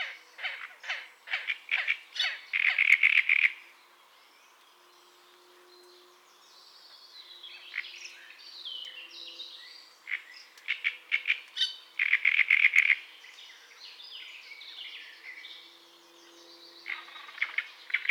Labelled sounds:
Great Reed Warbler (Acrocephalus arundinaceus)